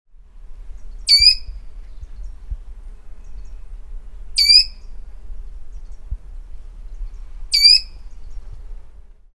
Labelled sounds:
Santa Marta Antpitta (Grallaria bangsi)
- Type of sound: call
- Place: San Lorenzo, Sierra Nevada de Santa Marta, Colombia
- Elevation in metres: 2200
- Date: 2010-01-21 11:45